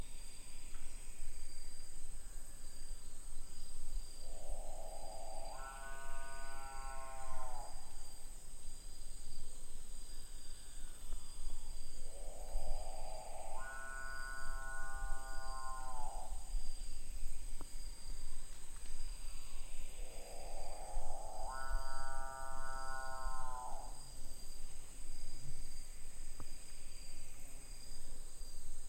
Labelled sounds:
Capuchinbird (Perissocephalus tricolor)
- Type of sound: song
- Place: Iwokrama Resource Centre, Guyana
- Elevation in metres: 100
- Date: 2010-03-14 17:40